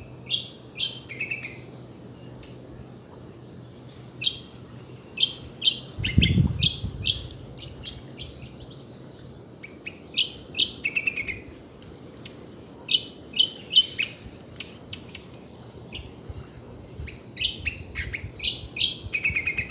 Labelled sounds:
Brown Honeyeater (Lichmera indistincta)
- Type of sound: song